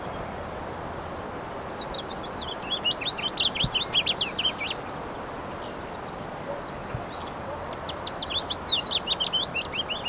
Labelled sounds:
Willow Warbler (Phylloscopus trochilus)
- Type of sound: song
- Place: Gedser, Kroghage, Denmark
- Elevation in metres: 1
- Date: 2014-04-27 11:35
- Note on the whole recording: Half way through almost a break but there are notes of a subdued song